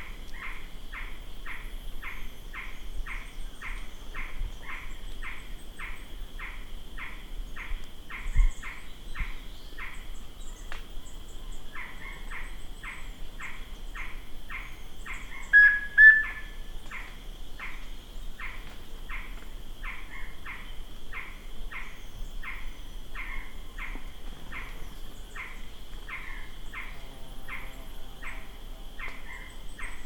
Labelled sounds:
Rufous-breasted Antthrush (Formicarius rufipectus)
- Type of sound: song